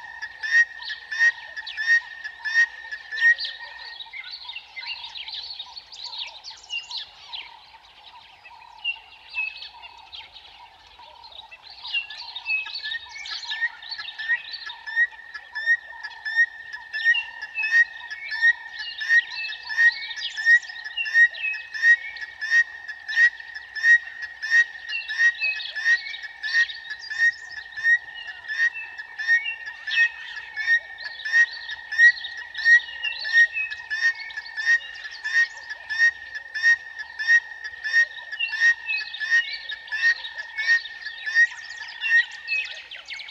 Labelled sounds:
Helmeted Guineafowl (Numida meleagris)
- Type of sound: song